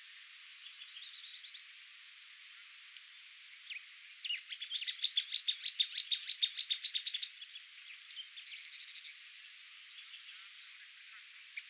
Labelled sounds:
Dusky-tailed Canastero (Pseudasthenes humicola)
- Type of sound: song